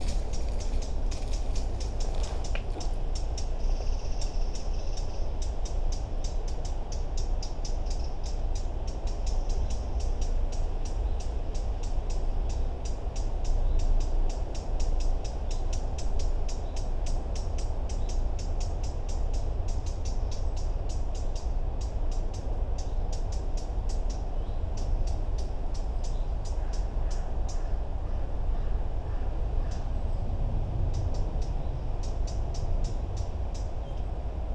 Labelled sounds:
Eurasian Blackcap (Sylvia atricapilla)
- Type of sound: call
- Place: Arrondissement de l'Haÿ-les-Roses (near Thiais), Val-de-Marne, Île-de-France, France
- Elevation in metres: 60
- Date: 2023-07-31 08:00